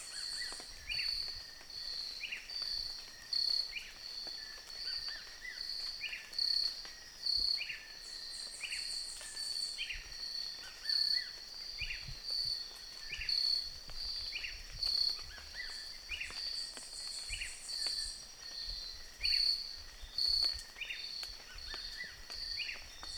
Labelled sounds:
Greyish Mourner (Rhytipterna simplex)
- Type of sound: song